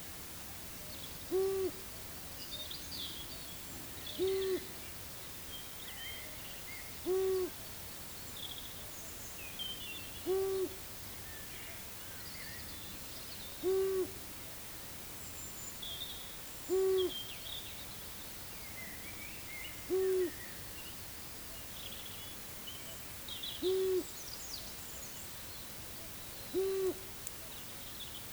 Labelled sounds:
Long-eared Owl (Asio otus)
- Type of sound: song